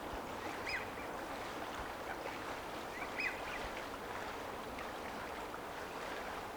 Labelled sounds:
American Wigeon (Mareca americana)
- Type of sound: call
- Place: Croton Lakes Road / New Croton Reservoir, Yorktown, New York, United States
- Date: 2021-03-09 17:15